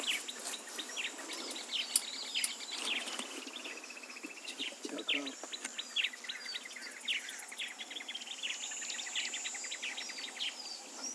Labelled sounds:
Banded Parisoma (Curruca boehmi)
- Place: Kwa Kuchinia, Babati Rural, Manyara Region, Tanzania
- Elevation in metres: 1000
- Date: 2023-04-25 15:30